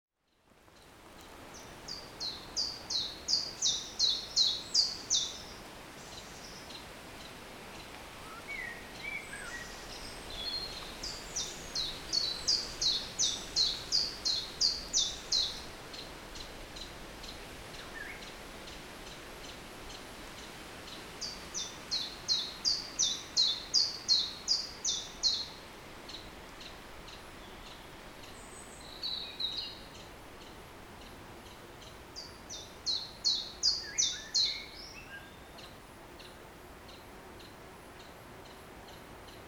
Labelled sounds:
Common Chiffchaff (Phylloscopus collybita)
- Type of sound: song
- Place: Pécs, Pécs District, Baranya, Hungary
- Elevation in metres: 400
- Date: 2017-05-11 10:30